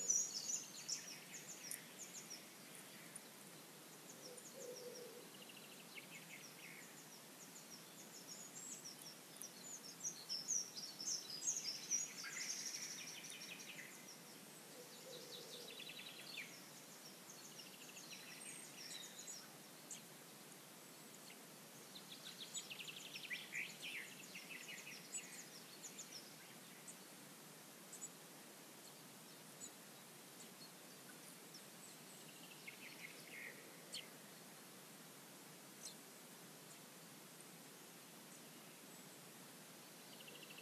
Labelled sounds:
Common Wood Pigeon (Columba palumbus)